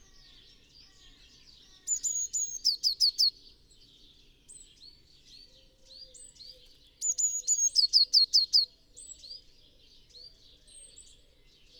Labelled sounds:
Eurasian Blue Tit (Cyanistes caeruleus)